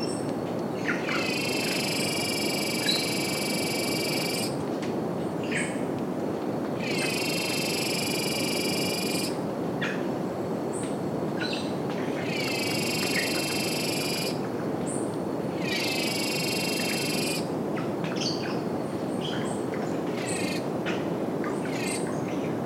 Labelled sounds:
Red-bellied Grackle (Hypopyrrhus pyrohypogaster)